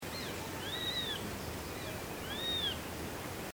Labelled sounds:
Grey-faced Buzzard (Butastur indicus)
- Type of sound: flight call
- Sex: female, male
- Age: adult, juvenile
- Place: Beijing, Pinggu- Suziyu. 苏子峪, 北京, China
- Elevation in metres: 200
- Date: 2022-06-06 8:00
- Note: with Fostex and Schoeps Parabolic Dish and 797 mic